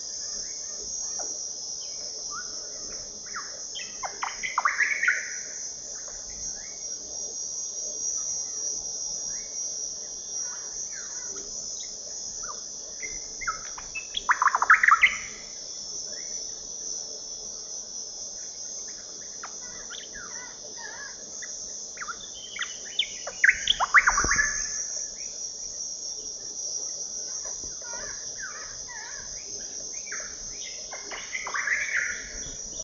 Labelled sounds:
Eastern Nicator (Nicator gularis)
- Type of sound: call